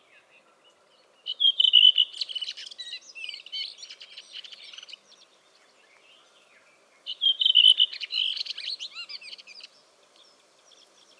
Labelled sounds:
Redwing (Turdus iliacus)
- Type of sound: song